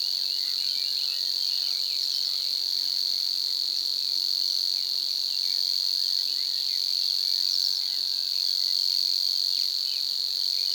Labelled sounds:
Savi's Warbler (Locustella luscinioides)